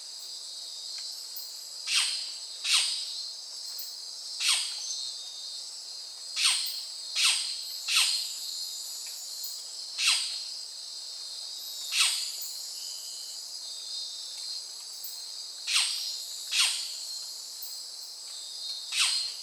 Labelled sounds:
Barred Owlet-nightjar (Aegotheles bennettii)
- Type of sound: Calls